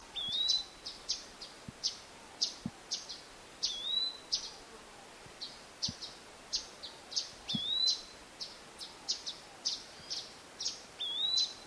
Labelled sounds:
Eastern Wood Pewee (Contopus virens)
- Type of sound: song
- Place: RSP Quelantaro., Nicaragua
- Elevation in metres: 130
- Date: 2016-10-13 08:30